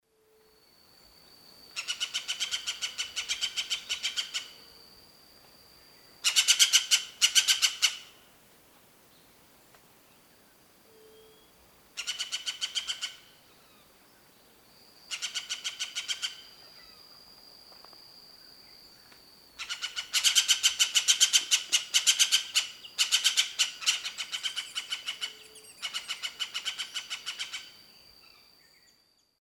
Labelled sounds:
White-tailed Jay (Cyanocorax mystacalis)
- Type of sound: call, calls
- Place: Loja: Macará-Zapotillo road, Ecuador
- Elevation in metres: 600